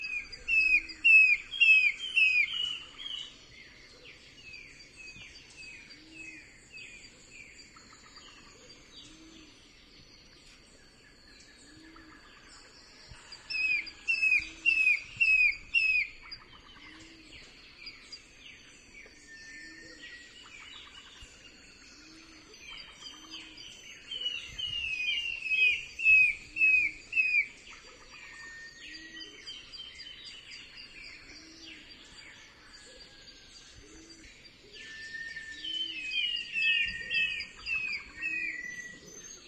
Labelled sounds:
Blue-lored Antbird (Percnostola immaculata)
- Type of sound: song
- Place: Hotel Tinamú Birding Nature Reserve, Colombia
- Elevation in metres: 1000
- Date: 2016-08-22 06:00